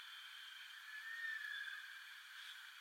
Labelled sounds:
Brown Wood Owl (Strix leptogrammica)
- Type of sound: alarm call
- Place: Bukit Fraser, Raub, Pahang, Malaysia
- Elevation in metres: 1300
- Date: 2022-12-10 06:30